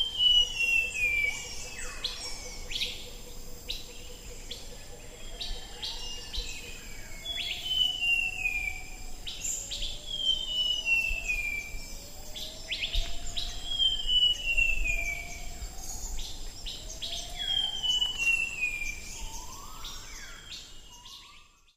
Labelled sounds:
Moustached Babbler (Malacopteron magnirostre)
- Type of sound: song